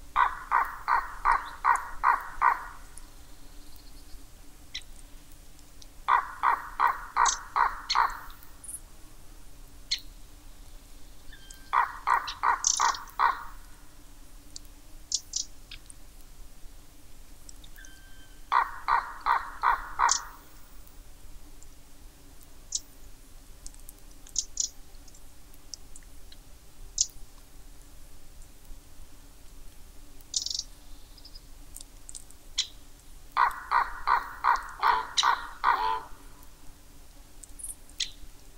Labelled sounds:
Northern Raven (Corvus corax)
- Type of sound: call